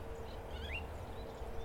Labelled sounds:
Crested Lark (Galerida cristata)
- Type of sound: flight call
- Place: Alt Camp (near El Pla de Santa Maria), Tarragona, Catalunya, Spain
- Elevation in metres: 320
- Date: 2020-08-11 09:00